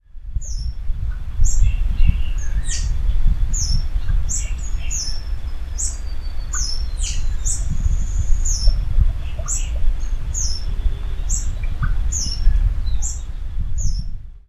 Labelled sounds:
Scale-throated Hermit (Phaethornis eurynome)
- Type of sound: call
- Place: Jundiaí, SP. Serra do Japi, Brazil
- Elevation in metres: 950
- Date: 2016-09-05 07:00
- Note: ID 100% certain; filter: amplify (+4dB); altitudinal atlantic forest; ~4m from mic and 1m from the ground; temperature around 17ºC (w/ mist). Recorded with ZOOM H5n and Sennheiser ME66 shotgun mic